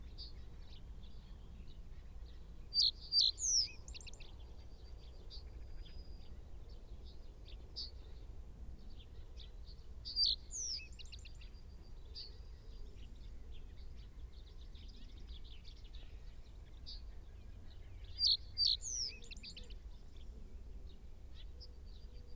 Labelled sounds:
Common Reed Bunting (Emberiza schoeniclus)
- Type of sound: song
- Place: Ryedale District (near West Heslerton), North Yorkshire, England, United Kingdom
- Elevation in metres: 170
- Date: 2017-03-29 07:48
- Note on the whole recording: Reed bunting song ... not filtered ... parabolic ... background noise